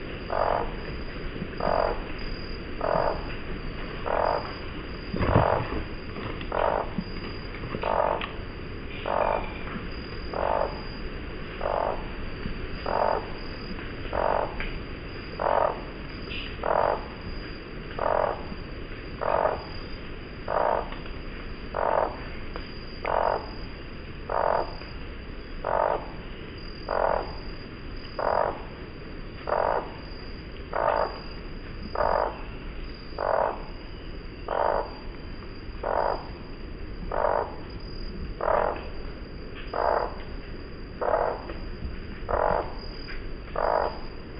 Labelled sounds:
Seychelles Scops Owl (Otus insularis)
- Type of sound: song
- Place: Port Glaud, Seychelles
- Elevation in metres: 500
- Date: 2017-10-21 21:00